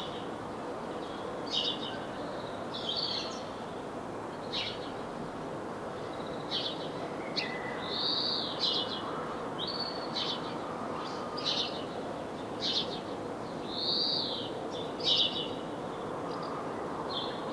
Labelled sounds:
House Sparrow (Passer domesticus)
- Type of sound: call